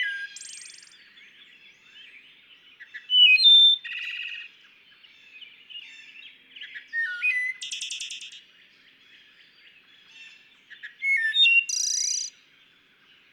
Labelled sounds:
Wood Thrush (Hylocichla mustelina)
- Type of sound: dawn song